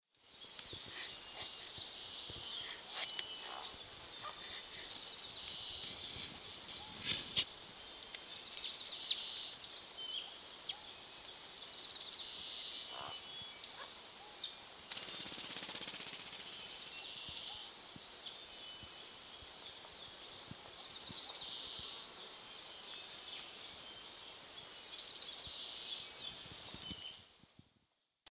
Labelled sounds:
Flame-throated Warbler (Oreothlypis gutturalis)
- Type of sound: song
- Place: Savegre Mountain Lodge, Savegre Valley, San José, Costa Rica
- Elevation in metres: 2440
- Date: 2010-03-24 08:25